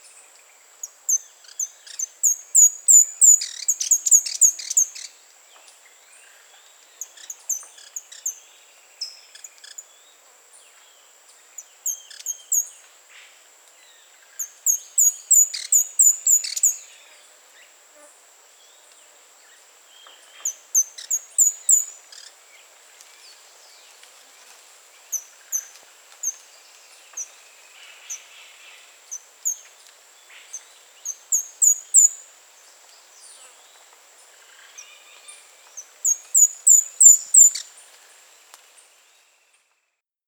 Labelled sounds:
Speckled Spinetail (Cranioleuca gutturata)
- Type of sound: song
- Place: Reserva Natural Palmarí, Rio Javarí, AM, Brazil
- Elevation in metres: 80
- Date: 2020-10-13 11:00